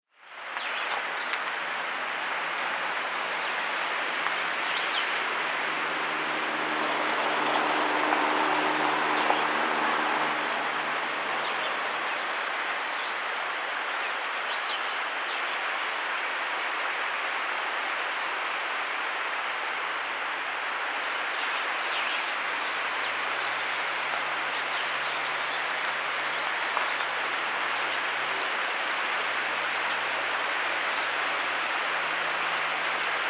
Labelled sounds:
Fulvous-headed Brushfinch (Atlapetes fulviceps)
- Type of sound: call
- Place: Quillacollo, Cochabamba Department, Bolivia
- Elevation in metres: 3000
- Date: 2016-09-11 07:30
- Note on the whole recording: Calls (the 'tzeer', 'ti-tzeer', 'tzee?', and 'ti' notes) from a pair in response to playback from 2-5m up in arid disturbed brush and agriculture on rocky slope above river